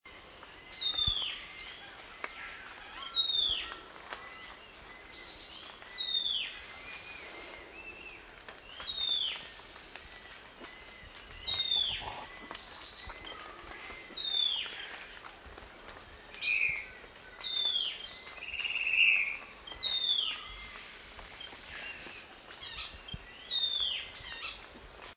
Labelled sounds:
Dot-backed Antbird (Hylophylax punctulatus)
- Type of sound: call
- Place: Novo Progresso, state of Pará, Brazil
- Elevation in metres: 100
- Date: 2008-07-26 06:40
- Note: varzea forest